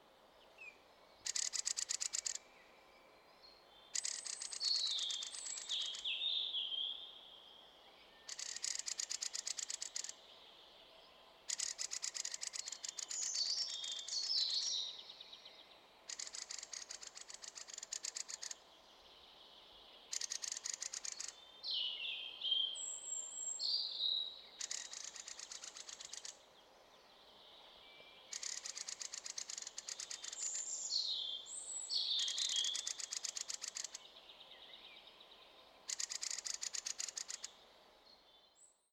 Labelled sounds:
Mistle Thrush (Turdus viscivorus)
- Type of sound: alarm call